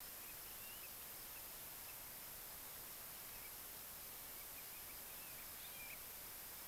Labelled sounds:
White-tailed Lapwing (Vanellus leucurus)